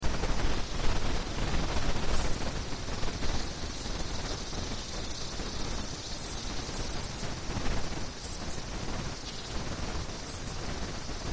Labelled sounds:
Orange-crowned Oriole (Icterus auricapillus)
- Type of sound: call
- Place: Darien, El Salto Trail (28 km on road SE Meteti), Panama
- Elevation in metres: 50
- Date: 2011-09-11 13:30
- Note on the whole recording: Lousy recording on a windy day, but a tough get-- oriole represented by mournful whistle at 15 sec and 42 sec onward, wren-like rattles elsewhere. The conebill was the only other species in the flock, accounts for chip notes in bg, especially before 15 sec. Only second XC recording of both species